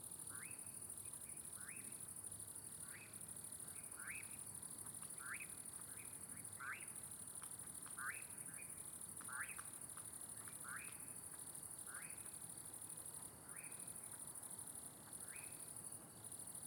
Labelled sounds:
European Nightjar (Caprimulgus europaeus)
- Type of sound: call, flight call
- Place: Arrondissement de Saint-Jean-d'Angély (near Bords), Charente-Maritime, Nouvelle-Aquitaine, France
- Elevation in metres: 20
- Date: 2022-07-10 22:30